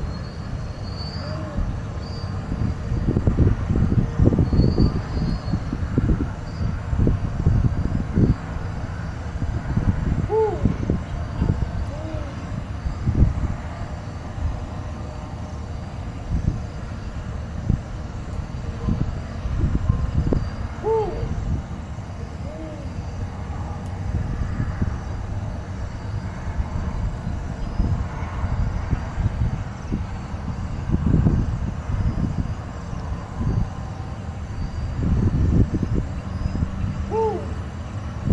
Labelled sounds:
Greyish Eagle-Owl (Bubo cinerascens)
- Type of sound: song